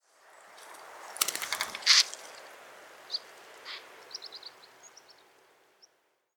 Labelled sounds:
Jack Snipe (Lymnocryptes minimus)
- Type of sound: flight call
- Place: De Cocksdorp, Texel, Noord-Holland, Netherlands
- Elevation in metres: 0
- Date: 2016-10-21 10:45